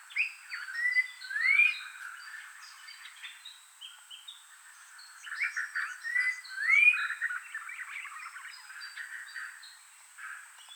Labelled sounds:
Tanzanian Illadopsis (Illadopsis distans)
- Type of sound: song
- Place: Jozani Forest NP, Kusini, Unguja South Region, Tanzania
- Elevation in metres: 20
- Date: 2021-01-08 06:33
- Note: Same as XC717479